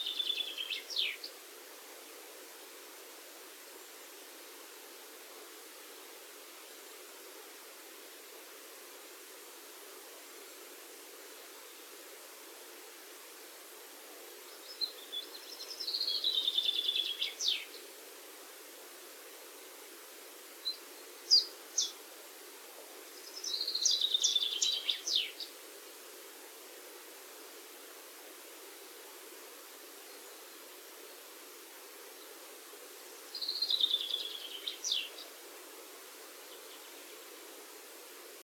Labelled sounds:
Common Chaffinch (Fringilla coelebs)
- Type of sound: song